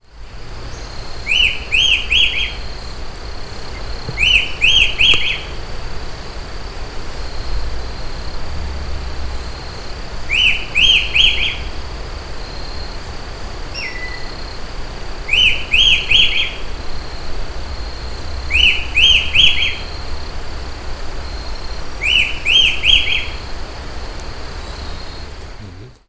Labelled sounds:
Rufous-tailed Attila (Attila phoenicurus)
- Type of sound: song
- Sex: male
- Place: Serra do Mar State Park. Cunha, Brazil
- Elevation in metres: 1100
- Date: 2008-03-08 09:00